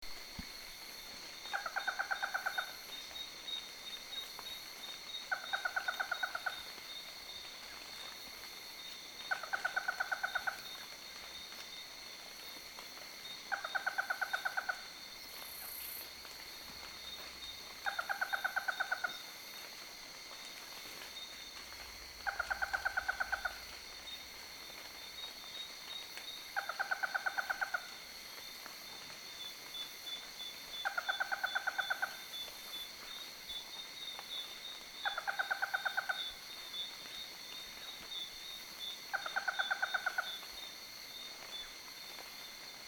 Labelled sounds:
Flores Scops Owl (Otus alfredi)
- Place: Danau Mese, Flores, Indonesia
- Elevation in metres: 1200
- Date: 2011-12-05 4:40